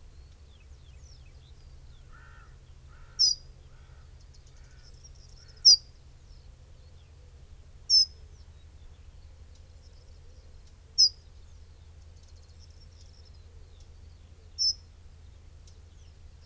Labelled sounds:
Dunnock (Prunella modularis)
- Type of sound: call